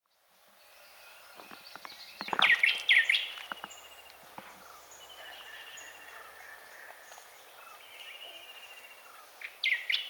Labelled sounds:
Jerdon's Leafbird (Chloropsis jerdoni)
- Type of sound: call
- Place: Thattekkad Bird Sanctuary, Ernakulam, Kerala, India
- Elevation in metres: 80
- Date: 2018-01-26 08:00